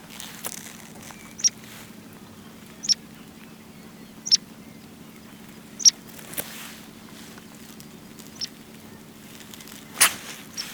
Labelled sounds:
White Wagtail (Motacilla alba)
- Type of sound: call